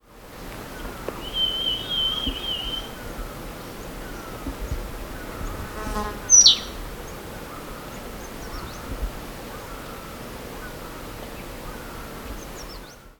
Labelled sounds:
Whiskered Yuhina (Yuhina flavicollis)
- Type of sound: call
- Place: Mount Victoria, Myanmar
- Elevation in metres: 2600
- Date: 2019-02-14 11:11
- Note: Single call at 0:06 s